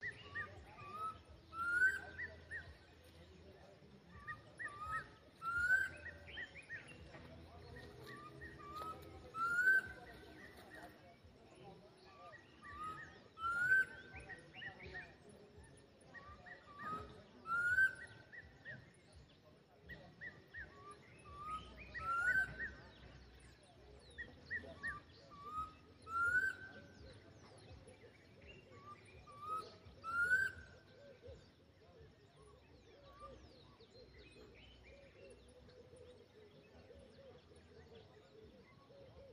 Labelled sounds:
Black Cuckoo (Cuculus clamosus)
- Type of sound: song
- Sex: male
- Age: adult
- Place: Mandegee farm, oloitoktok, Kenya
- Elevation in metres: 1500
- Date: 2023-01-08 16:54
- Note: on top of a tall tree